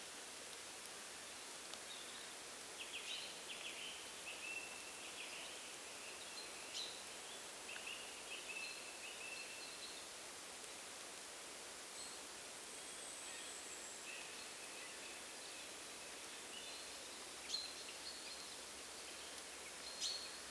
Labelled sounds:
Northern Goshawk (Accipiter gentilis)
- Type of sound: song